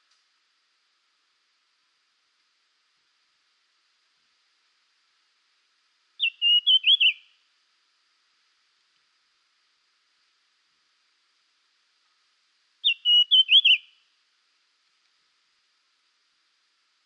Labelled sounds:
Dusky Fulvetta (Schoeniparus brunneus)
- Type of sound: song